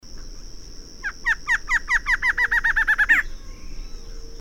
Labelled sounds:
Barred Antshrike (Thamnophilus doliatus)
- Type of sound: song
- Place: Pousada Araras, Pantanal, MT, Brazil
- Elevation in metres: 120
- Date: 2003-12-04 08:10
- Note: seasonally flooded pasture and gallery woodland